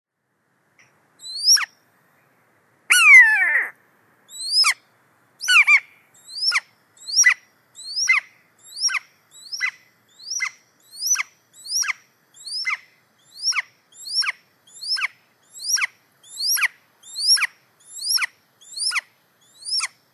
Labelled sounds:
Common Buzzard (Buteo buteo)
- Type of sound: call
- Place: Kose vald, Harjumaa, Estonia
- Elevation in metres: 80
- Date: 2017-04-13 13:35
- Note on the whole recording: For a short time calling very close to unoccupied nest of Greater spotted eagle, but out of sight. Recorded from webcam Greater spotted eagle (Konnakotkas), Kose vald, Harjumaa, Estonia